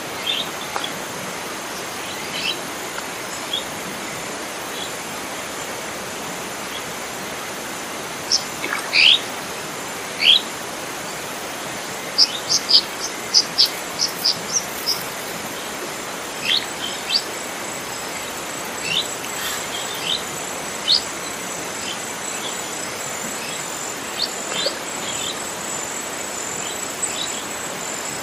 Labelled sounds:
White-winged Swallow (Tachycineta albiventer)
- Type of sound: flight call, song
- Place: Santa Rita do Novo Destino, Goiás, Chácara Jayrson, Brazil
- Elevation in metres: 500
- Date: 2022-06-15 17:43